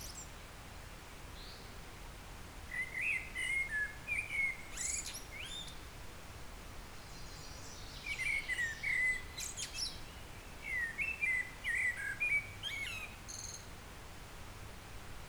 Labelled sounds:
Common Blackbird (Turdus merula)
- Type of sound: song